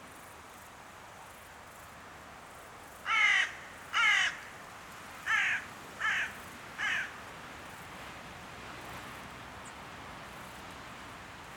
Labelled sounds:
Carrion Crow (Corvus corone)
- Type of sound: call